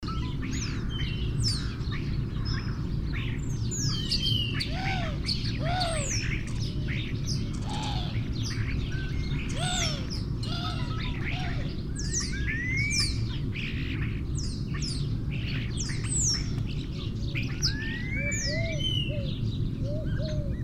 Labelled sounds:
Common Starling (Sturnus vulgaris)
- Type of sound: call, flight call
- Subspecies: vulgaris
- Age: adult
- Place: Ryedale District (near Helperthorpe), North Yorkshire, England, United Kingdom
- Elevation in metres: 80
- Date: 2021-01-03 08:36
- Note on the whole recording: Starling calls ... SASS facing skywards to Zoom H5 ... taken from extended recording ... background noise ... central heating